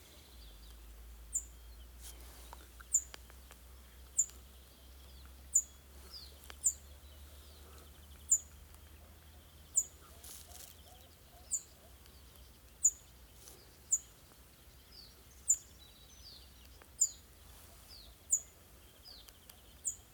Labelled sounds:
Cirl Bunting (Emberiza cirlus)
- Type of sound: call
- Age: adult
- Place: Ervedal, Avis, Portalegre, Portugal
- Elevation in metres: 200
- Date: 2024-03-20 09:30